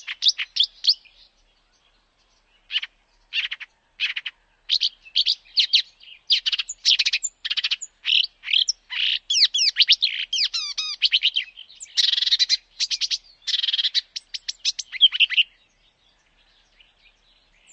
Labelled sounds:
Marsh Warbler (Acrocephalus palustris)